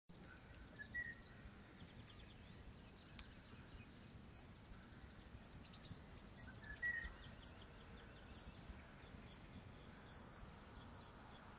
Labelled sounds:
Tree Pipit (Anthus trivialis)
- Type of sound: alarm call
- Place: Oder-Spree (near Storkow (Mark)), Brandenburg, Germany
- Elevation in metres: 40
- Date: 2019-07-06 06:16